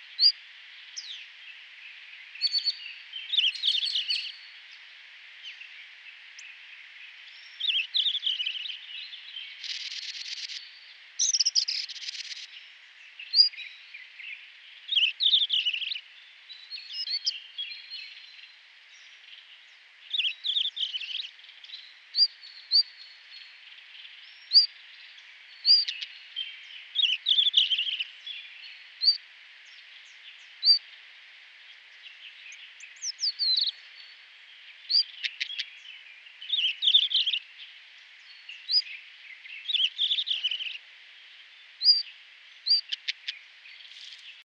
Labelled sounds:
Red-flanked Bluetail (Tarsiger cyanurus)
- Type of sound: song